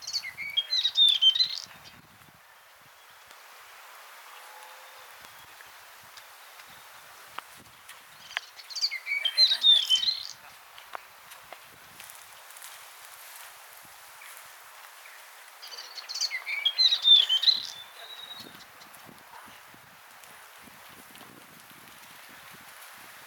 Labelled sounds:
Pipipi (Mohoua novaeseelandiae)
- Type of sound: call